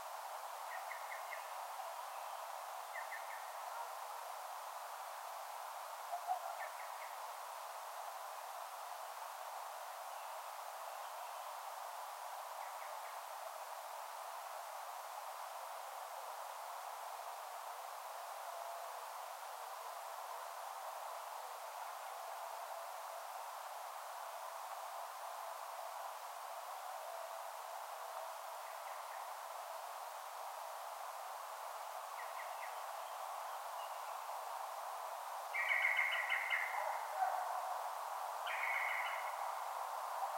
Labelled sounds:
European Green Woodpecker (Picus viridis)